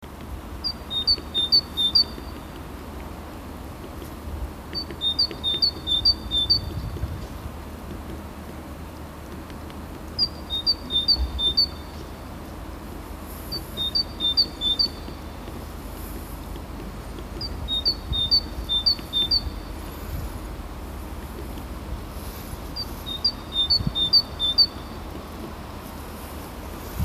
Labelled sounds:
Great Tit (Parus major)
- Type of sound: song
- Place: Masala, Kirkkonummi, Uusimaa, Finland
- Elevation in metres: 20
- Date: 2015-02-06 13:57
- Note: First singing Great Tit 2015. Sunny winterday